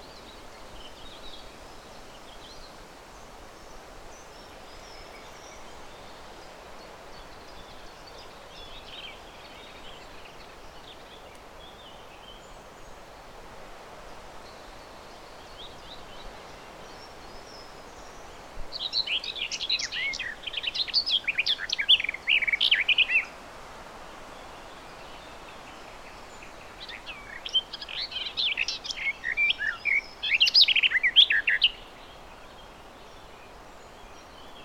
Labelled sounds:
Garden Warbler (Sylvia borin)
- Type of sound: song